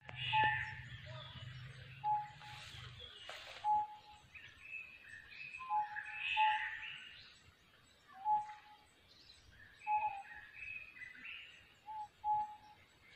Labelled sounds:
Tropical Boubou (Laniarius major)
- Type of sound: call
- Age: adult
- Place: Loitokitok forest near the outward bound school, Kenya
- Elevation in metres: 1800
- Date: 2021-05-08 13:49
- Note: heard near a wooded stream